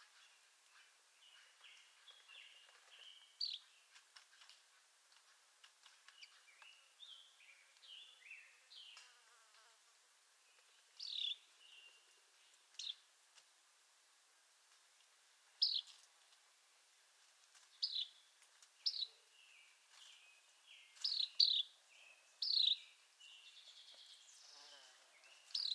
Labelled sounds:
House Wren (Troglodytes aedon)